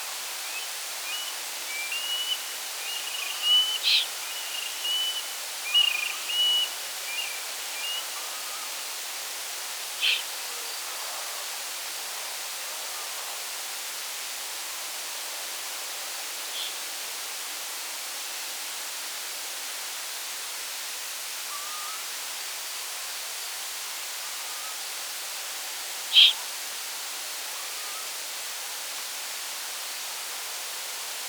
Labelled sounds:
Eurasian Stone-curlew (Burhinus oedicnemus)
- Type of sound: call, flight call
- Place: Tudela (near Ablitas), Navarra, Navarra, Spain
- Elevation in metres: 380
- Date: 2018-07-03 07:00